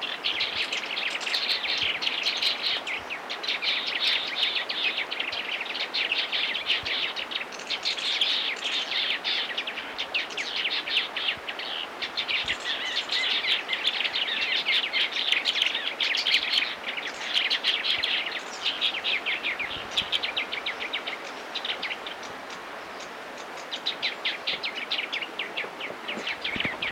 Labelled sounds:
Green-capped Eremomela (Eremomela scotops)